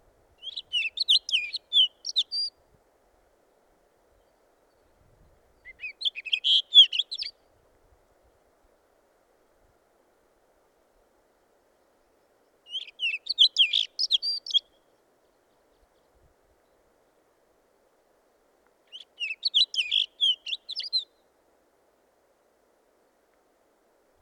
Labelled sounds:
Güldenstädt's Redstart (Phoenicurus erythrogastrus)
- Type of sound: song